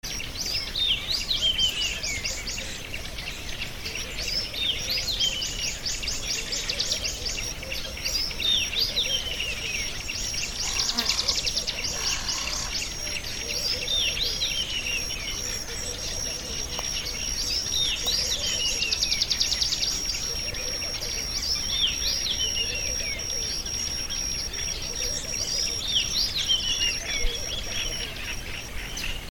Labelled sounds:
Brown-backed Scrub Robin (Cercotrichas hartlaubi)
- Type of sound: song
- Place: Réserve de la Rusizi, Burundi
- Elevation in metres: 770
- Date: 2011-01-30 09:30